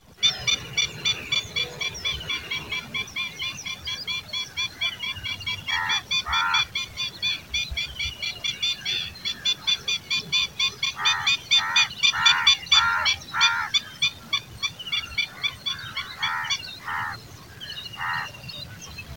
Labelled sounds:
Black-winged Stilt (Himantopus himantopus)
- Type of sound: flight call
- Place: Chennai, Kanchipuram, Tamil Nadu, India
- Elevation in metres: 10
- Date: 2020-01-04 08:30